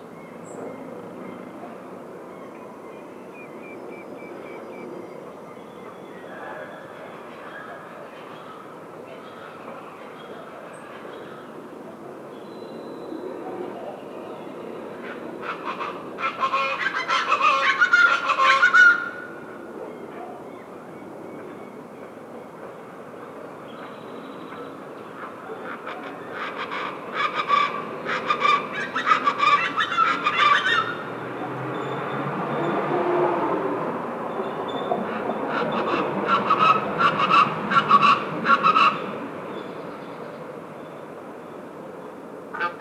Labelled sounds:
Plain Chachalaca (Ortalis vetula)
- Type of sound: song